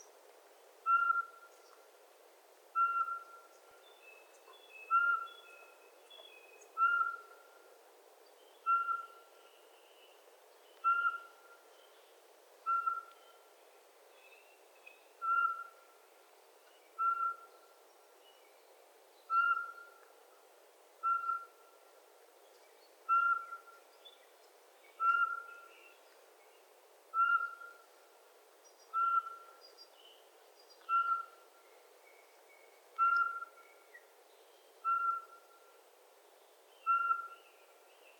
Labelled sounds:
Eurasian Pygmy Owl (Glaucidium passerinum)
- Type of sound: song
- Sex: male
- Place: Hoenderloo, Apeldoorn, Gelderland, Netherlands
- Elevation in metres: 90
- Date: 2021-04-11 20:57